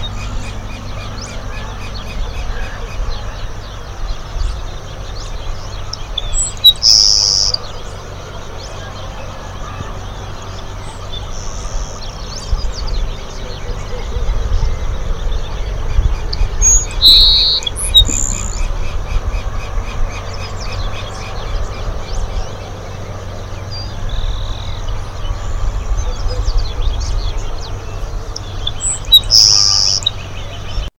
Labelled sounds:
Grassland Sparrow (Ammodramus humeralis)
- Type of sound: song